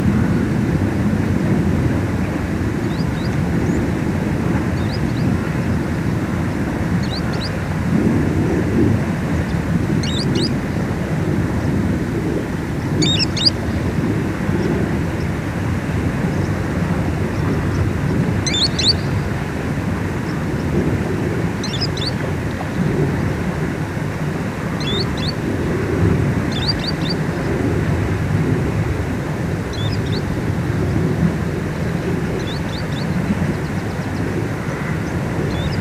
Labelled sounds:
Green Sandpiper (Tringa ochropus)
- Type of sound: nocturnal flight call
- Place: Ireland (near Ballyvoge), Cork, County Cork, Ireland
- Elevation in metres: 50
- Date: 2021-08-23 03:00